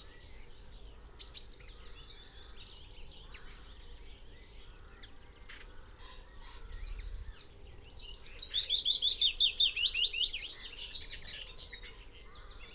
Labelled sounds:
Willow Warbler (Phylloscopus trochilus)
- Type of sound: song